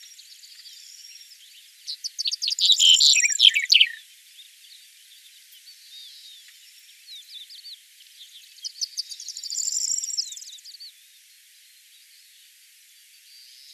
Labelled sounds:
Black-headed Bunting (Emberiza melanocephala)
- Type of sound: song